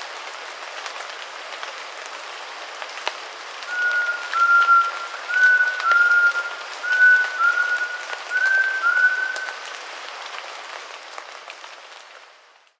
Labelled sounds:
Rufous-throated Partridge (Arborophila rufogularis)
- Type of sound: song